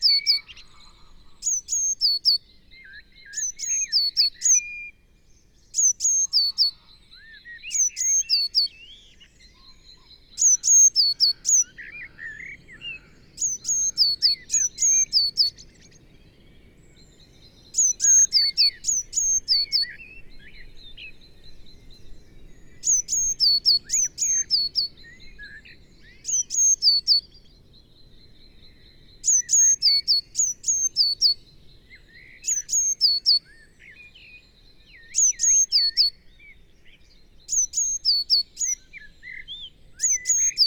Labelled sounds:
Eurasian Blue Tit (Cyanistes caeruleus)
- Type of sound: song
- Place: Ryedale District (near Helperthorpe), North Yorkshire, England, United Kingdom
- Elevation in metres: 80
- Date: 2015-05-04 04:53